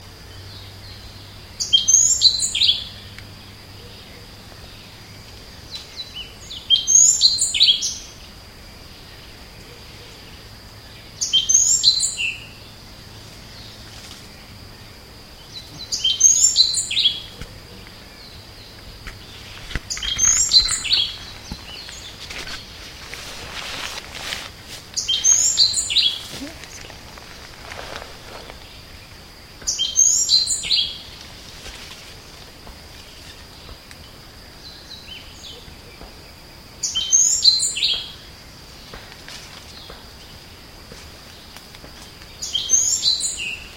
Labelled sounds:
Orange-billed Nightingale-Thrush (Catharus aurantiirostris)
- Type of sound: song
- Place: Apaneca, Ahuachapán, Parche de Bosque Las Isabellas, El Salvador
- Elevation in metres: 1146
- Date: 2013-05-24 11:30